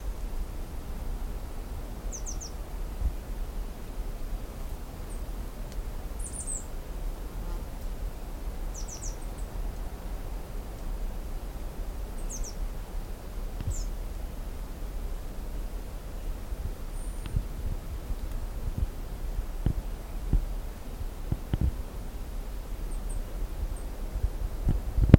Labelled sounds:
Coal Tit (Periparus ater)
- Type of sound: call
- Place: Xiulin Township, Hualien County, Taiwan
- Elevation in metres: 2700
- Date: 2022-08-30 10:33